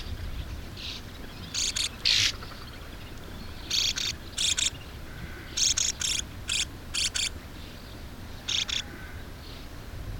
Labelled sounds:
Sand Martin (Riparia riparia)